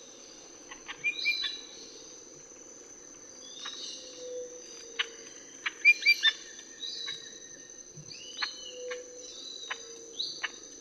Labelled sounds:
Velvet-fronted Grackle (Lampropsar tanagrinus)